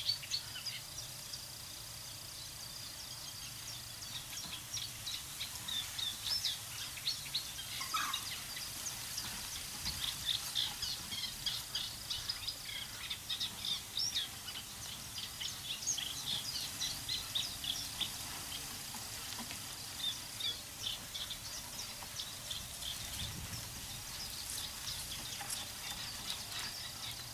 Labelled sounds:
African Reed Warbler (Acrocephalus baeticatus)
- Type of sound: song